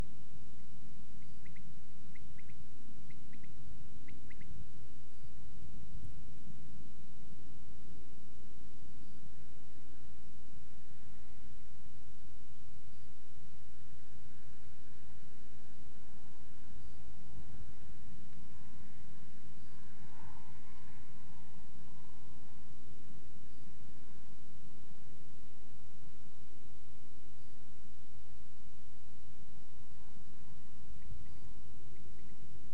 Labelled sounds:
Common Quail (Coturnix coturnix)
- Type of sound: song
- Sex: male
- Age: adult
- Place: Aspelt, Esch-sur-Alzette, District de Luxembourg, Luxembourg
- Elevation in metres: 280
- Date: 2020-06-10 03:30
- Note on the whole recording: Recorded using SMM by Wildlife Acoustics Sound shortened - a gap btw the calls of about 7min was cut out